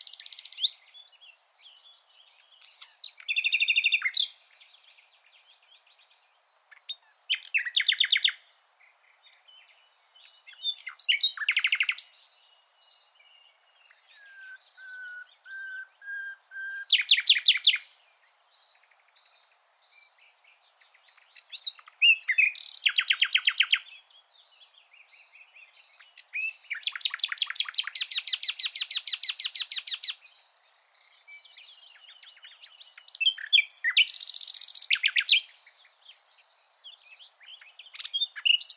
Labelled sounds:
Common Nightingale (Luscinia megarhynchos)
- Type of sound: song